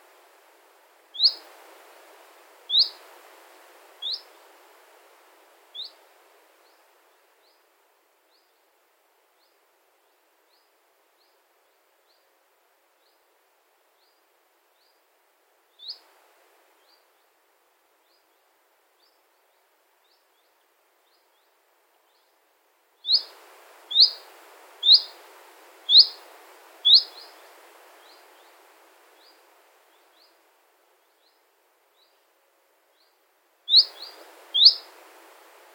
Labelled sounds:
Common Chiffchaff (Phylloscopus collybita)
- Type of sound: call